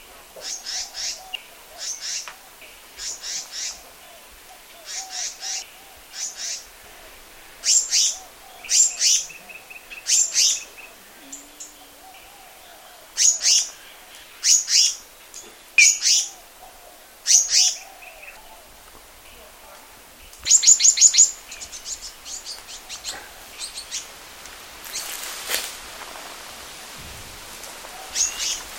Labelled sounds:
Black-naped Monarch (Hypothymis azurea)
- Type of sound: call
- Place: Prey Veng, Cambodia
- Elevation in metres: 90
- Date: 2016-02-05 07:30